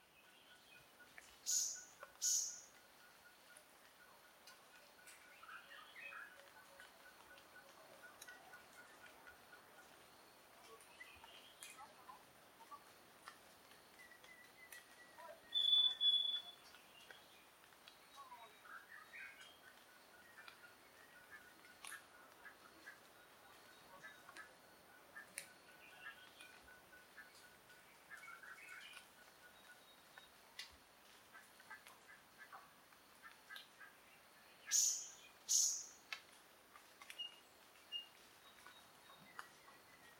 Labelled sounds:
Green Hylia (Hylia prasina)
- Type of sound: call, song
- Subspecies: prasina
- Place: Libassa Ecolodge, Margibi, Liberia
- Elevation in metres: 10
- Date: 2016-10-02 10:00